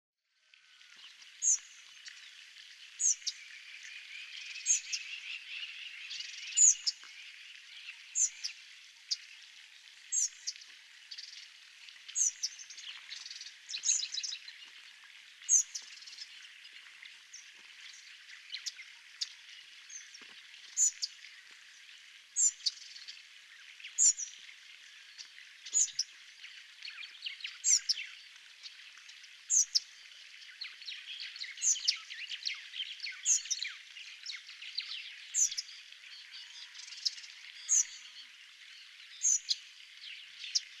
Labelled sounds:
Spotted Flycatcher (Muscicapa striata)